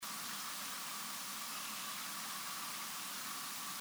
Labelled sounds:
Water Rail (Rallus aquaticus)
- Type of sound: nocturnal flight call
- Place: Renkum, Renkum, Gelderland, Netherlands
- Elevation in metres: 20
- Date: 2021-07-11 23:30